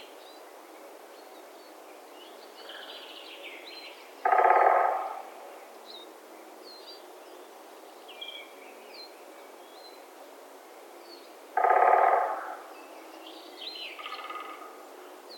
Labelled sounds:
Great Spotted Woodpecker (Dendrocopos major)